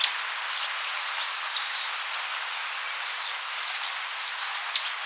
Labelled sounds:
Steely-vented Hummingbird (Saucerottia saucerottei)
- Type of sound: flight call
- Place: El 18, Valle del Caucae, Colombia
- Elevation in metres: 2000
- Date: 2020-01-19 08:30